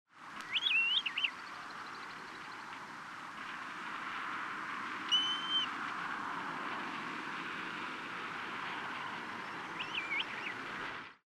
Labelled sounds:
Pacific Golden Plover (Pluvialis fulva)
- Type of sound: call
- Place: Road Nome to Safety Sound, Nome, Alaska, United States
- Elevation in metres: 10
- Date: 2016-05-30 15:00